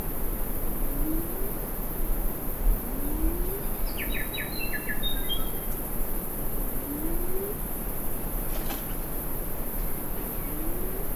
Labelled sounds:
New Zealand Pigeon (Hemiphaga novaeseelandiae)
- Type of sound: song
- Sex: male
- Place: Karangarua, Westland District, West Coast, New Zealand
- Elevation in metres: 380
- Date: 2018-01-24 19:00
- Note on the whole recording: very silent, recorded from close proximity